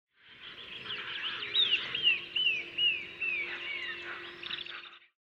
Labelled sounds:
Narrow-billed Woodcreeper (Lepidocolaptes angustirostris)
- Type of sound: call
- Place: Taco Pozo, Chaco, Argentina
- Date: 2013-10-22 07:00